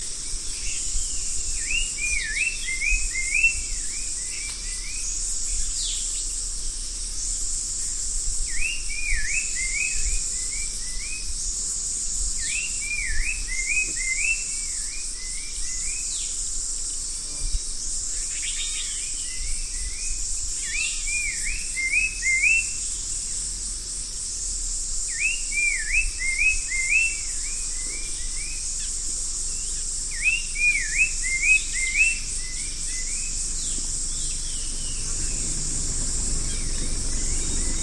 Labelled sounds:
Red-faced Liocichla (Liocichla phoenicea)
- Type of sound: song
- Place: Murlen National Park (near Murlen), Champhai, Mizoram, India
- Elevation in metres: 1400
- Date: 2014-11-03 12:00
- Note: recording unmodified except changed from wav to mp3 format